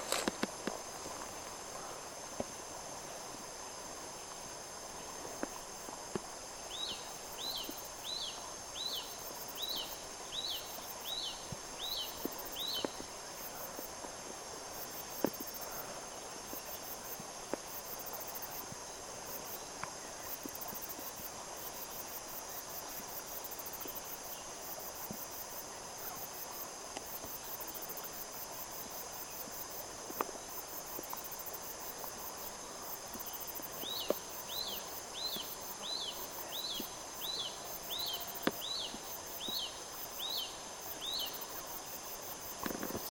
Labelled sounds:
Dwarf Honeyguide (Indicator pumilio)
- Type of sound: call